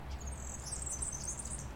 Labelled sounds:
European Serin (Serinus serinus)
- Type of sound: call, subsong
- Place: Baix Camp (near Cambrils), Tarragona, Catalunya, Spain
- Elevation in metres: 0
- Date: 2020-06-13 11:30